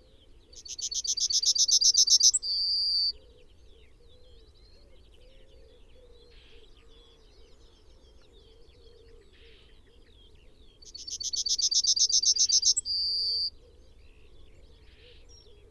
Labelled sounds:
Yellowhammer (Emberiza citrinella)
- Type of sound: song